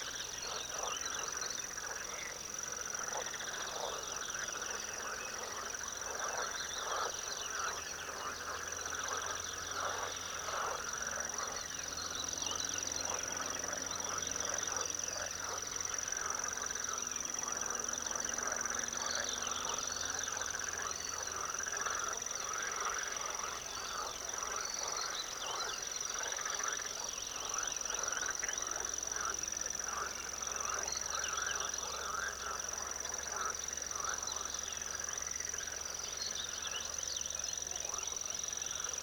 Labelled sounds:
Common Grasshopper Warbler (Locustella naevia)
- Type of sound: song